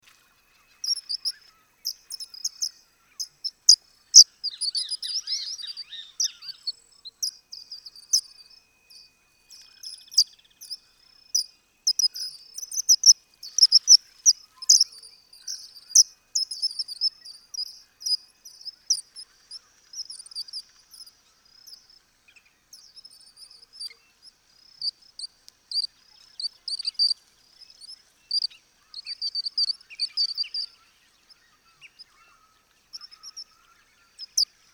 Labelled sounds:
White-rumped Sandpiper (Calidris fuscicollis)
- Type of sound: call
- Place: Pousada Piuval, Transpantaneira km 12, MT, Brazil
- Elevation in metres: 120
- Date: 2012-10-11 17:30
- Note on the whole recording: natural vocalizations; calls from three or four birds chasing each other around a large pool of water in open savanna mixed with some gallery forest. During this entire cut the birds were aggressively interacting in the air, and when one bird would land another one or two would come and start chasing it again. I'm not sure what was going on